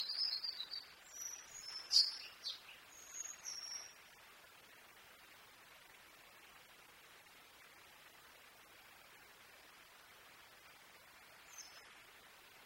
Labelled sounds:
Rufous-browed Flycatcher (Anthipes solitaris)
- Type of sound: call, song
- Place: Tapan Road, West Sumatra, Sumatra, Indonesia
- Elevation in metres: 1100
- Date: 2015-03-02 08:30